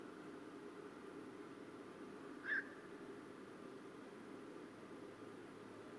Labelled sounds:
Black-crowned Night Heron (Nycticorax nycticorax)
- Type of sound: flight call, nocturnal flight call
- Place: Plaça Vila VNG - Catalunya, Spain
- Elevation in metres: 20
- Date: 2020-04-14 21:29